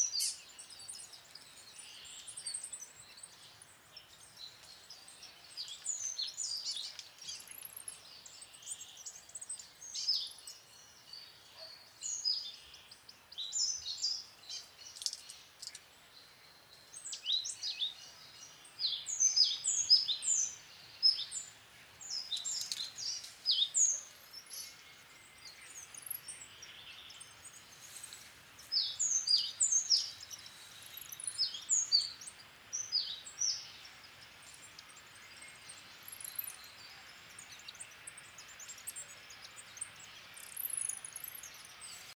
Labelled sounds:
Yellow-bellied Tit (Pardaliparus venustulus)
- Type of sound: song